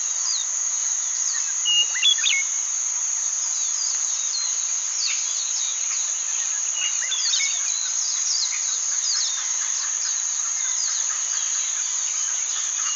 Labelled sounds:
Western Meadowlark (Sturnella neglecta)